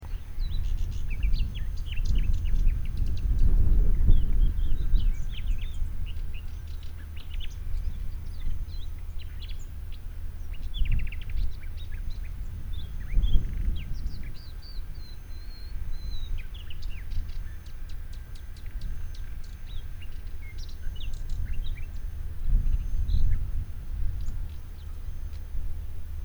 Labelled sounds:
Common Nightingale (Luscinia megarhynchos)
- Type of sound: song
- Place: Vasto, Provincia di Chieti, Abruzzo, Italy
- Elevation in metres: 10
- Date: 2018-08-13 16:00